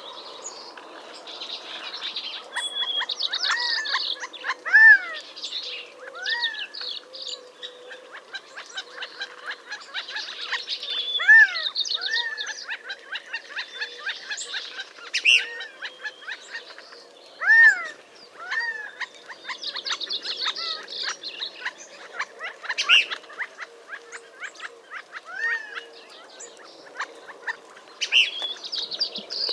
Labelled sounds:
Gambel's Quail (Callipepla gambelii)